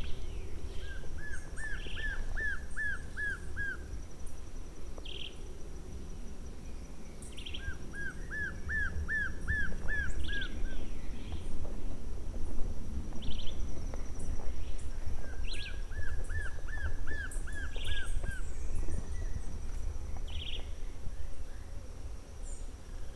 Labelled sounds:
White-bearded Antshrike (Biatas nigropectus)
- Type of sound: song